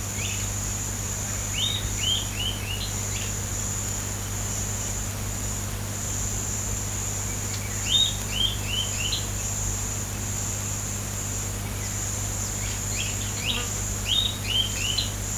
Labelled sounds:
Yungas Tyrannulet (Phyllomyias weedeni)
- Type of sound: song